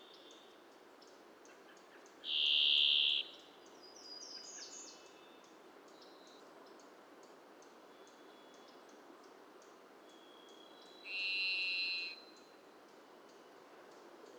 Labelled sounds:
Varied Thrush (Ixoreus naevius)
- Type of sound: song